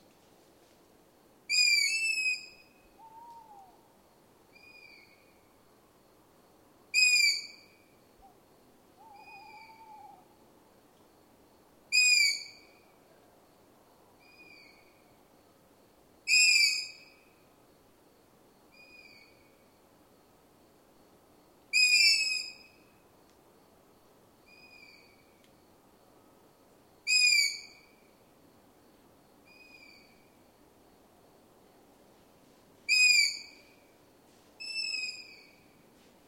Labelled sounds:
Long-eared Owl (Asio otus)
- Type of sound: begging call
- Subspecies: otus
- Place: Bischoffsheim, Bas-Rhin, Grand Est, France
- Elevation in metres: 340
- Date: 2017-06-08 23:00